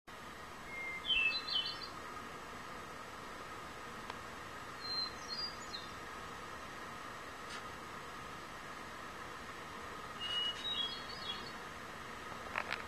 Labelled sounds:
Hermit Thrush (Catharus guttatus)
- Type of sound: song
- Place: Summit area, Mount Hardy, Jackson County, North Carolina, United States
- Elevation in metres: 1900
- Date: 2015-07-17 12:18
- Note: Bird was singing in breeding habitat near summit of Mount Hardy (I had just climbed the mountain and was resting before heading down). Sound extracted from mov file obtained with small Canon camera